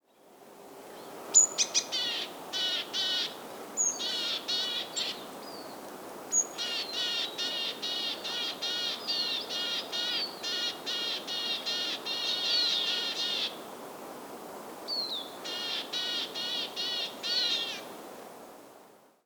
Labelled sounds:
Willow Tit (Poecile montanus)
- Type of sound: alarm call
- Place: Sipoonkorpi, Sipoo, Uusimaa, Finland
- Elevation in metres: 40
- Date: 2022-04-02 07:32